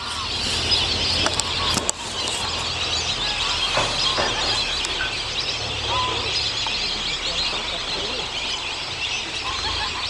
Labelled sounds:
Greylag Goose (Anser anser)
- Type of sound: call
- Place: Kabi Mohanpur, Birbhum, West Bengal, India
- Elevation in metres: 50
- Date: 2016-01-17 11:07